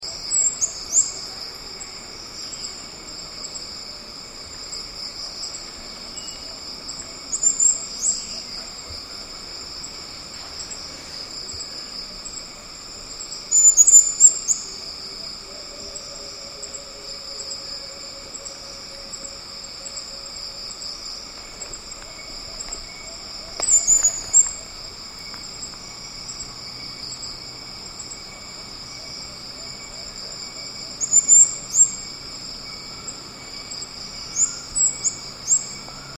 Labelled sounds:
Guaiabero (Bolbopsittacus lunulatus)
- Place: Subic Bay, Luzon, Philippines
- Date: 2009-04-20 18:00